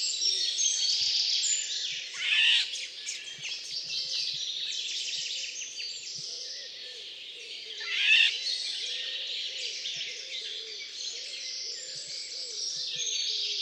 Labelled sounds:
Eurasian Golden Oriole (Oriolus oriolus)